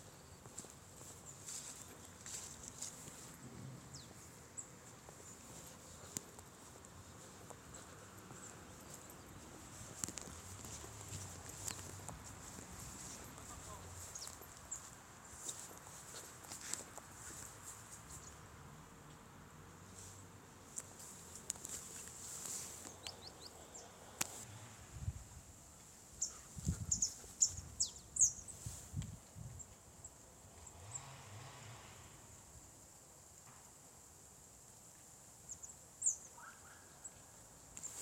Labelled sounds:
Marsh Tit (Poecile palustris)
- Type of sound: call